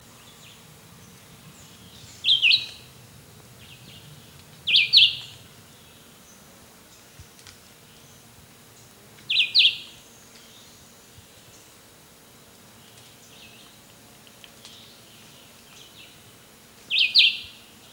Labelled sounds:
Chivi Vireo (Vireo chivi)
- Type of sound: song
- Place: Crasto forest, Sergipe, Brazil
- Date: 2004-02-03 09:15
- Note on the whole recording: ID certainty 100%. (Archiv. tape 306 side A track 31 seq. A)